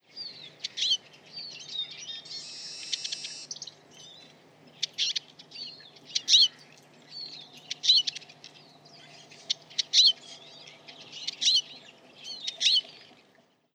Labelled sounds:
Eurasian Siskin (Spinus spinus)
- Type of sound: call
- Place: Umeå stad, Västerbottens län, Sweden
- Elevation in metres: 10
- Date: 2022-02-22 13:30